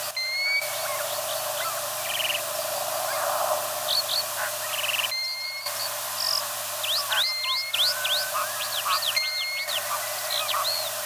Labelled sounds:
Eurasian Skylark (Alauda arvensis)
- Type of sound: song